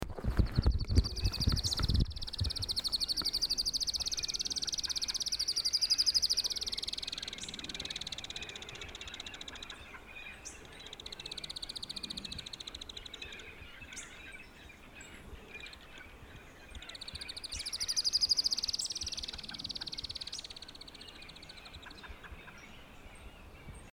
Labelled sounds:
Long-tailed Cinclodes (Cinclodes pabsti)
- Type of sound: song
- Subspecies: pabsti
- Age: adult
- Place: Urupema. Pousada Rio dos Touros, Santa Catarina, Brazil
- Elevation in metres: 1400
- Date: 2022-05-14 07:30